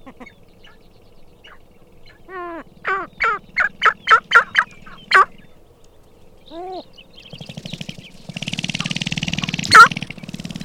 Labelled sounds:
Sharp-tailed Grouse (Tympanuchus phasianellus)